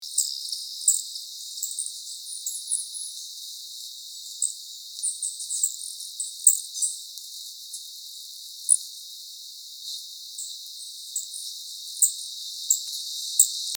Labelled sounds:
Mountain Velvetbreast (Lafresnaya lafresnayi)
- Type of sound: call
- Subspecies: saul
- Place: Ecuador Guango Lodge, Napo, Ecuador
- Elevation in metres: 1600
- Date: 2008-01-11 16:20